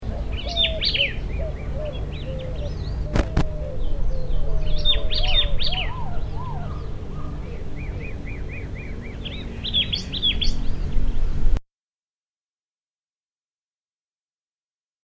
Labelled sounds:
Slaty Vireo (Vireo brevipennis)
- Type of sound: SONG
- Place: MEX OAX MONTE ALBAN, Mexico
- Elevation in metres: 1700
- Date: 2010-06-13